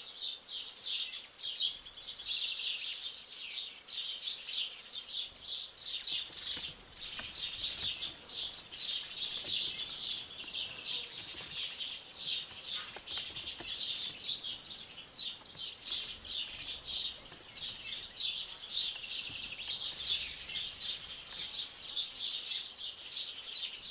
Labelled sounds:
House Sparrow (Passer domesticus)